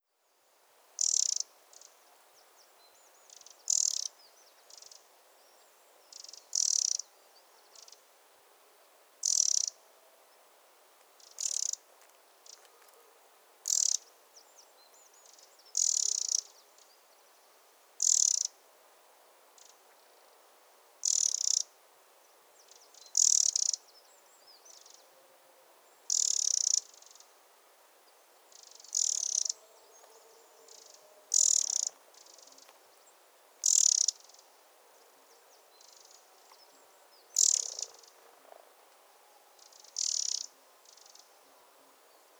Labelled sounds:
Eurasian Wren (Troglodytes troglodytes)
- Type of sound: alarm call
- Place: Comarca Vaqueira (near La Corcolina), Asturias, Principado de Asturias, Spain
- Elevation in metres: 850
- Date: 2023-09-28 8:00